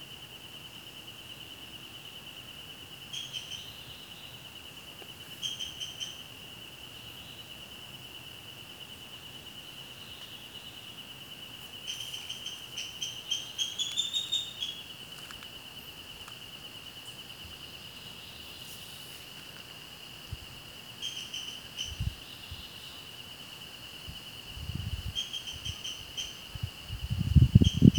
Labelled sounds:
Scale-crested Pygmy Tyrant (Lophotriccus pileatus)
- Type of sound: song